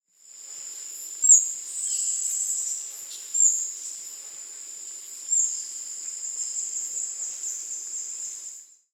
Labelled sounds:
Black Sunbird (Leptocoma aspasia)
- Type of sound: call
- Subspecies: auriceps
- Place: Weda, Central Halmahera, North Maluku, Indonesia
- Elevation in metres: 80
- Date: 2019-09-01 07:30